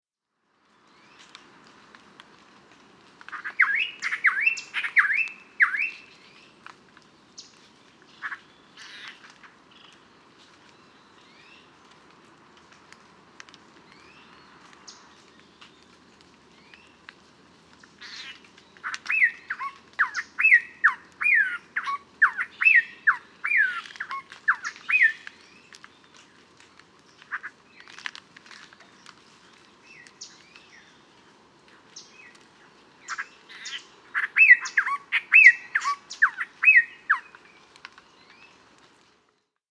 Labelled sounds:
Rufous-backed Wren (Campylorhynchus capistratus)
- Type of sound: song
- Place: Carara NP area, Puntarenas, Costa Rica
- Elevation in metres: 10
- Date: 2010-03-22 15:55